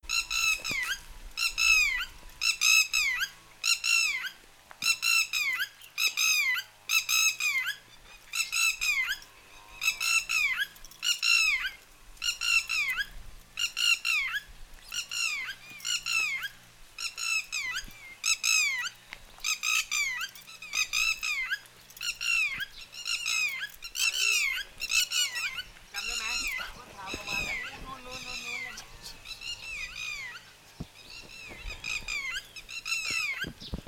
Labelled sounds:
Red-wattled Lapwing (Vanellus indicus)
- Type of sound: call
- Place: eBird Hotspot Khao Yai Nature Life & Tours Resort, Thailand
- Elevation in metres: 440
- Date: 2020-05-16 11:00